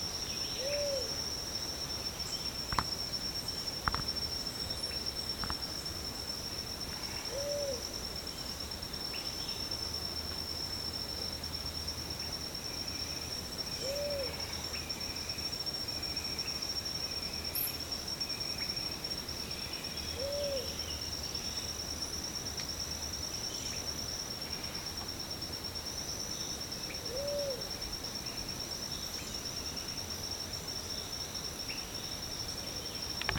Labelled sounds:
Tolima Dove (Leptotila conoveri)
- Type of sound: song